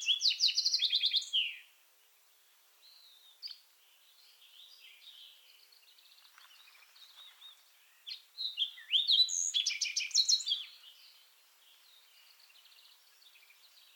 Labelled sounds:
Thick-billed Fox Sparrow (Passerella megarhyncha)
- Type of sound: song